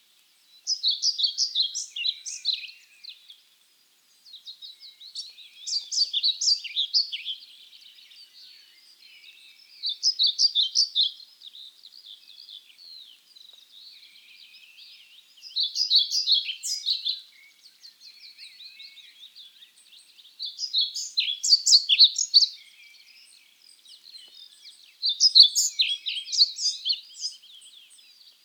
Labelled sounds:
European Pied Flycatcher (Ficedula hypoleuca)
- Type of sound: song